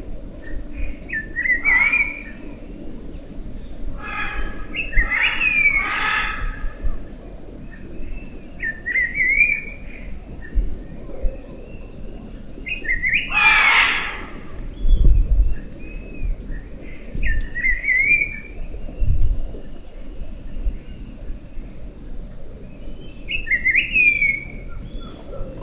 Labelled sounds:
Slate-colored Grosbeak (Saltator grossus)
- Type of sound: song